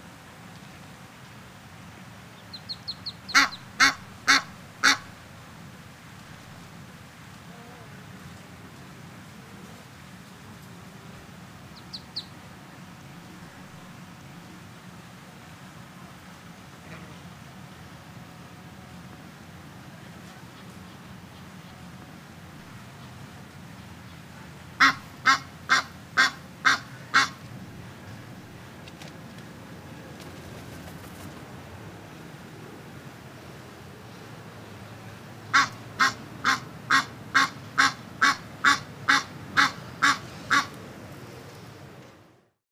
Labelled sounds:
Egyptian Goose (Alopochen aegyptiaca)
- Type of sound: call